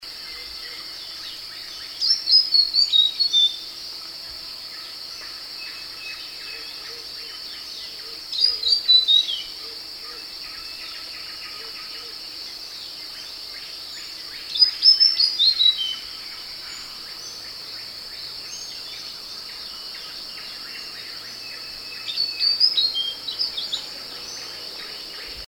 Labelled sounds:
Arafura Fantail (Rhipidura dryas)
- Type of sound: song
- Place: Sumba - forest patch km 51, Indonesia
- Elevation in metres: 650
- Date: 2015-06-14 09:00